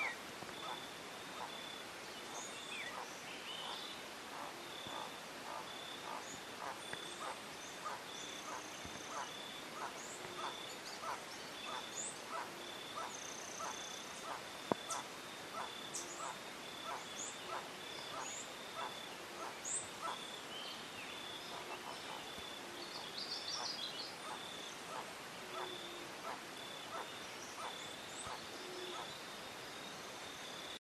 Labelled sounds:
Crimson-rumped Toucanet (Aulacorhynchus haematopygus)
- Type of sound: call